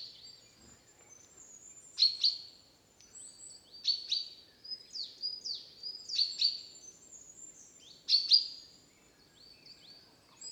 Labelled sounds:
Common Chaffinch (Fringilla coelebs)
- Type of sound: call